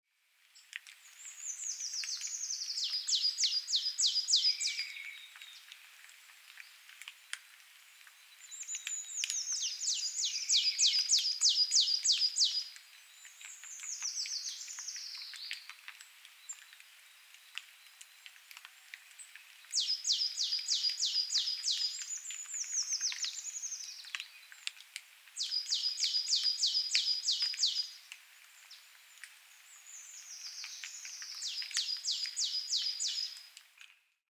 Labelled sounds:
Marsh Tit (Poecile palustris)
- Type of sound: song
- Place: Gmina Iłowo-Osada (near Iłowo-Osada), Działdowo County, Warmian-Masurian Voivodeship, Poland
- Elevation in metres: 170
- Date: 2014-02-23 08:30